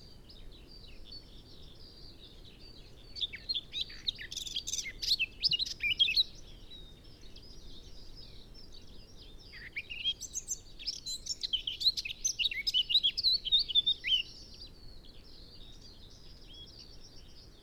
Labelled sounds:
Eurasian Blackcap (Sylvia atricapilla)
- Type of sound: song